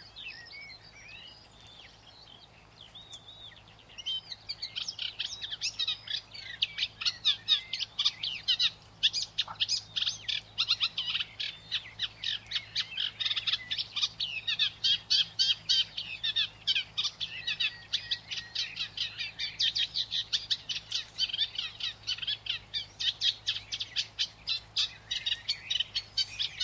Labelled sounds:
Eurasian Reed Warbler (Acrocephalus scirpaceus)
- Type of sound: song